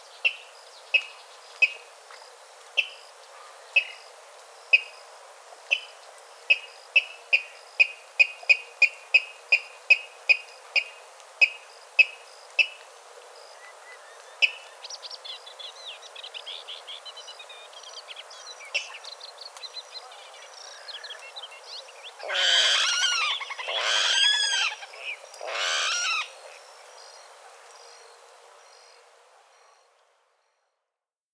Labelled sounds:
Water Rail (Rallus aquaticus)
- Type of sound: call, song
- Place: S´Albufera, Mallorca, Spain
- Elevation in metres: 0
- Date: 2017-03-10 10:45